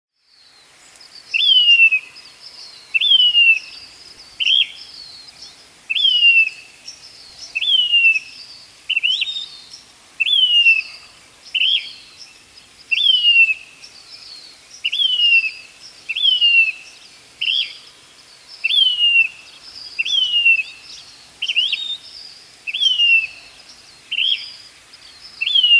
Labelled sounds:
Say's Phoebe (Sayornis saya)
- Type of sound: song
- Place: Otay Mesa area, San Diego, California, United States
- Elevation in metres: 80
- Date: 2020-04-12 06:02